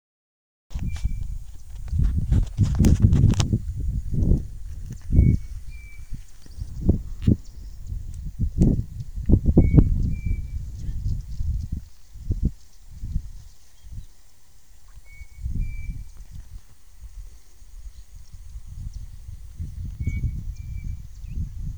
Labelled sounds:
Striped Cuckoo (Tapera naevia)
- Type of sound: call
- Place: Veracruz, Mexico
- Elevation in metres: 0
- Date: 2013-02-21 11:00